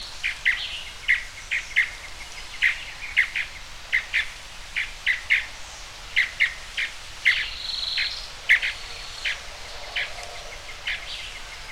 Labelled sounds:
Northern White-fringed Antwren (Formicivora intermedia)
- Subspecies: orenocensis